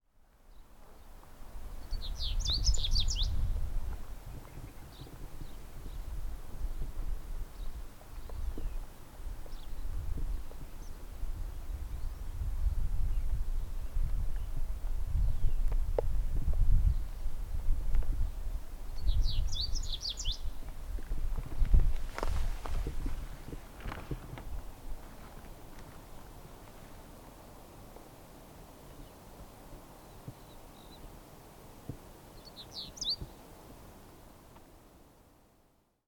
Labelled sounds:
Striolated Bunting (Emberiza striolata)
- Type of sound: song
- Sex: male
- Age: adult
- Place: Sandy Beach--Acacia Wadi, United Arab Emirates
- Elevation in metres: 10
- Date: 2021-04-01 08:30
- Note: Song from male on top of Acacia trees in wadi. Had flown in, singing in flight (not recorded) to perch and sing for 35s before flying flying on